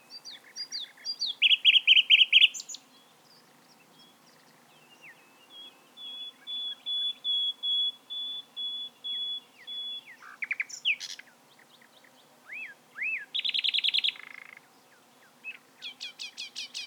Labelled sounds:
Common Nightingale (Luscinia megarhynchos)
- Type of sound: song